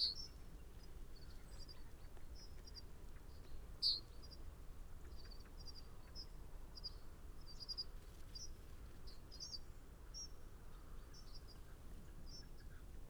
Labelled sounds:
Dunnock (Prunella modularis)
- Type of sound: call